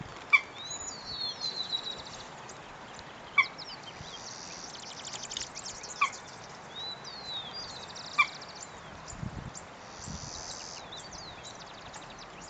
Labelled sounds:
Common Gallinule (Gallinula galeata)
- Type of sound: call
- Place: Universidad Pedagógica Nacional, Sede Valmaría, Bogotá, Colombia
- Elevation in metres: 2600
- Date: 2016-06-07 10:00